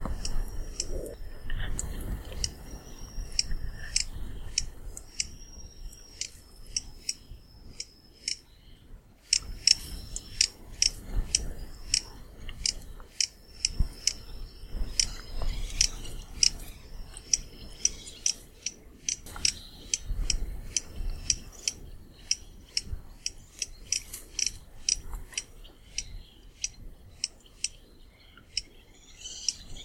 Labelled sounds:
Brown-flanked Bush Warbler (Horornis fortipes)
- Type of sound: call
- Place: Hanoi, Vietnam
- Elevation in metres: 20
- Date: 2014-11-20 11:30